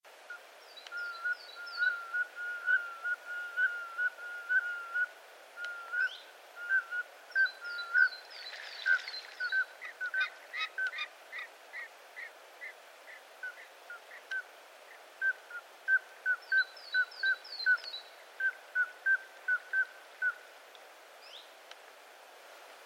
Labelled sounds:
Common Scoter (Melanitta nigra)
- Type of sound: call
- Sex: female, male
- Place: Målselv, Troms, Norway
- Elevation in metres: 100
- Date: 2014-06-09 10:00